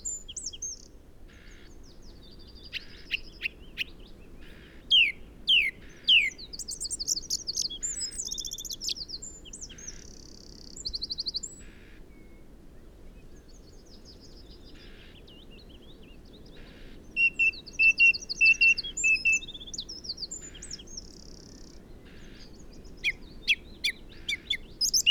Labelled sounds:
Song Thrush (Turdus philomelos)
- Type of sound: song